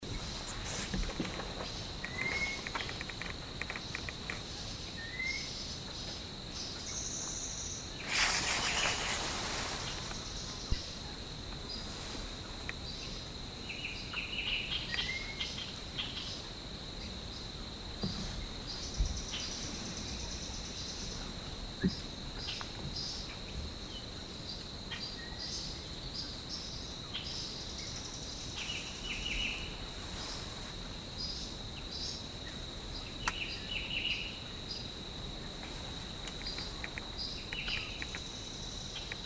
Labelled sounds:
Blyth's Shrike-babbler (Pteruthius aeralatus)
- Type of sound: song
- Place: Jianfengling, Hainan Sheng, China
- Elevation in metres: 900
- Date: 2022-01-13 08:30